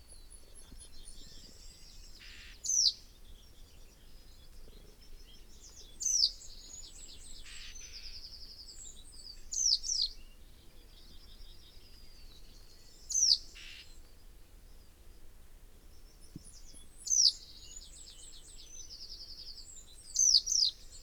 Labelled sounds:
Western Yellow Wagtail (Motacilla flava)
- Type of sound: call